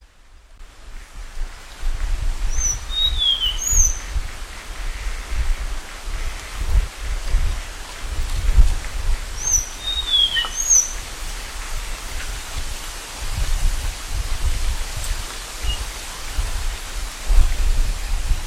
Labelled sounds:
Large Blue Flycatcher (Cyornis magnirostris)
- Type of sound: song
- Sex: female
- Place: Sri Pangnga National Park, Khura Buri District, Phang-nga, Thailand
- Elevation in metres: 280
- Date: 2015-02-11 16:30